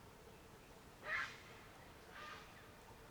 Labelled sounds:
Grey Heron (Ardea cinerea)
- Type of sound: call, flight call
- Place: Gmina Milicz, Milicz County, Dolnośląskie, Poland
- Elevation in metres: 90
- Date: 2020-08-14 16:00